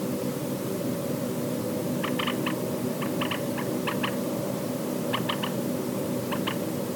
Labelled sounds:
Common Moorhen (Gallinula chloropus)
- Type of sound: nocturnal flight call
- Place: Home, Highland Council, Scotland, United Kingdom
- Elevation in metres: 70
- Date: 2020-05-11 03:00